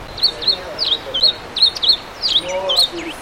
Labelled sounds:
Peruvian Sierra Finch (Phrygilus punensis)
- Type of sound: song
- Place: Rio Chonta, Valle de Sangal, Cajamarca, Peru
- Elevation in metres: 2900
- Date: 2014-05-15 13:00